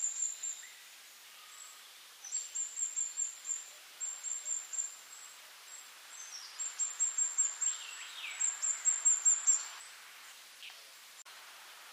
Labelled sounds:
Common Firecrest (Regulus ignicapilla)